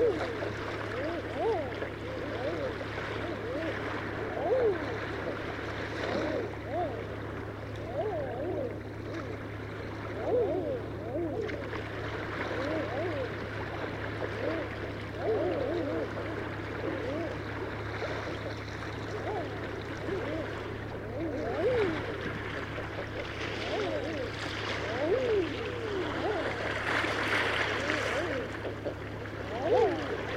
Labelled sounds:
Common Eider (Somateria mollissima)
- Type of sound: call